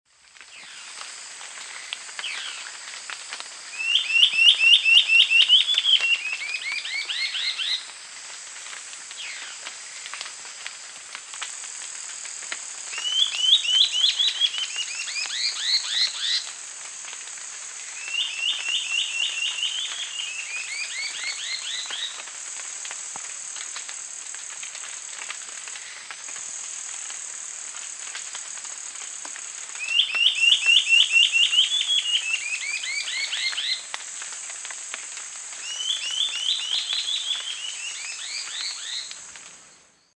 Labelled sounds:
White-cheeked Antbird (Gymnopithys leucaspis)
- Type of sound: call, duet
- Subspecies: castaneus
- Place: Sucumbíos: 'La Selva Jungle Lodge', n bank Río Napo, Ecuador
- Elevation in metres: 220